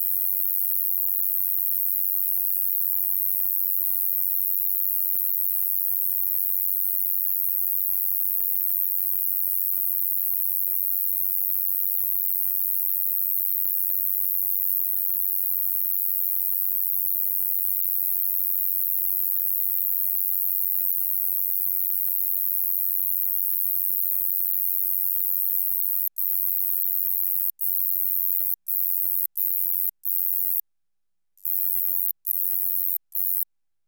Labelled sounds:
Large Conehead (Ruspolia nitidula)
- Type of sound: calling song